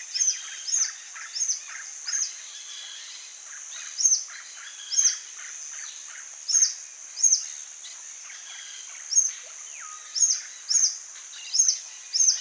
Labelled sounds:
Olive-spotted Hummingbird (Talaphorus chlorocercus)
- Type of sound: song